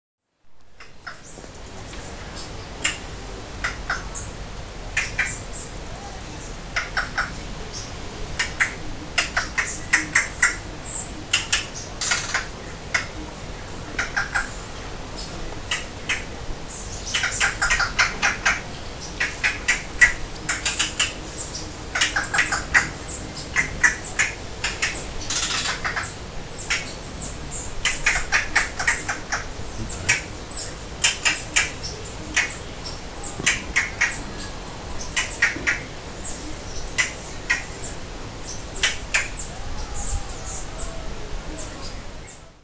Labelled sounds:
Toucan Barbet (Semnornis ramphastinus)
- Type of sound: alarm call
- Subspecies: caucae
- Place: El Descanso, km55, Valle de Anchicaya, Colombia
- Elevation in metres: 1300
- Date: 2019-10-10 11:00